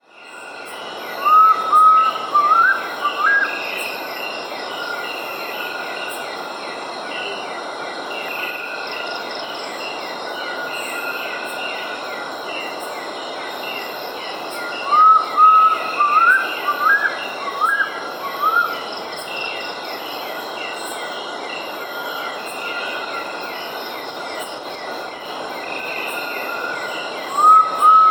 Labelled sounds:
Oriental Bay Owl (Phodilus badius)
- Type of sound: song
- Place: Upper (Fauna) Research Station, Bala Sector, Hala-Bala Wildlife Sanctuary, Thailand
- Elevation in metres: 130
- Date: 2014-06-20 20:15
- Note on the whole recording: Bird singing from middle story behind ranger accommodation